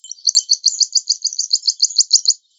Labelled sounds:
Tawny-flanked Prinia (Prinia subflava)
- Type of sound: call
- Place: uMhlathuze Municipality (near Richards Bay), (South) Uthungulu DC, KwaZulu-Natal, South Africa
- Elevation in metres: 30
- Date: 2018-11-09 10:30